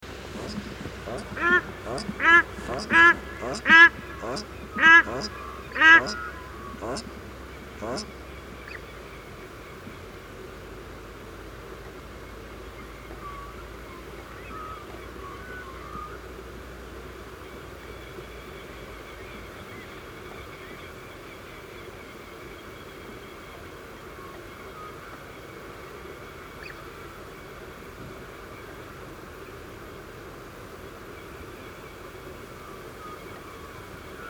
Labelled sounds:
Australian Shelduck (Tadorna tadornoides)
- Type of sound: call
- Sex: female, male
- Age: adult
- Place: Eugenana, Devonport City Council, Tasmania, Australia
- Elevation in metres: 30
- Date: 2020-06-11 10:30
- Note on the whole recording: Calls by a pair sitting on a raft in the lake